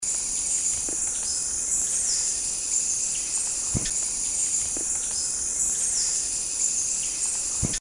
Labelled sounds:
Olive-faced Flatbill (Tolmomyias viridiceps)
- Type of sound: song
- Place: Explorama Lodge, Loreto, Peru
- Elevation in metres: 100
- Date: 2008-11-24 08:00